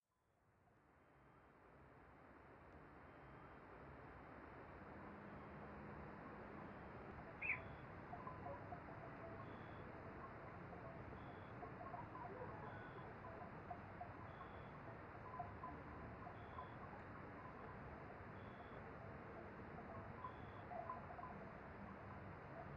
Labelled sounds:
Little Bittern (Ixobrychus minutus)
- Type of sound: flight call
- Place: Achaia, Western Greece, Peloponnisos Dytiki Ellada ke Ionio, Greece
- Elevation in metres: 0
- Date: 2017-08-06 00:59
- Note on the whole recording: summary of several calls of a flying Little Bittern above the reedbed